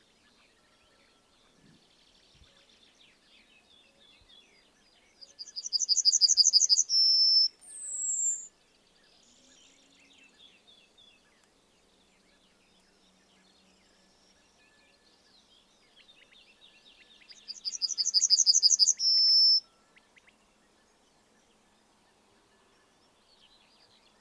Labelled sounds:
Yellowhammer (Emberiza citrinella)
- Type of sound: song